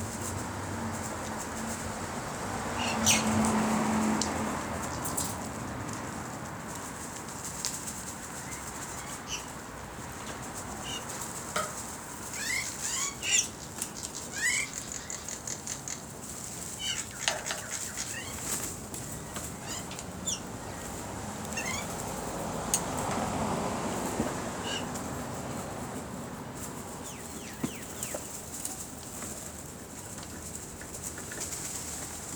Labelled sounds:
Australian White Ibis (Threskiornis molucca)
- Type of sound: call